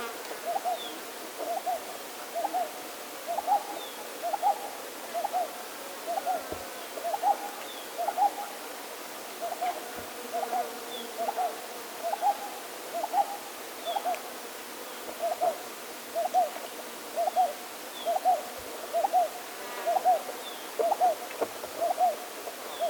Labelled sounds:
Vinaceous Dove (Streptopelia vinacea)
- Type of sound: song